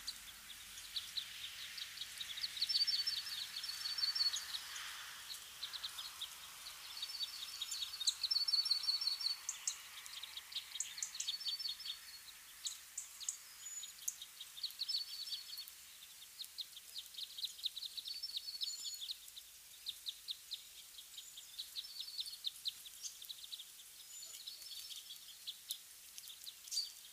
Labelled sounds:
Red Crossbill (Loxia curvirostra)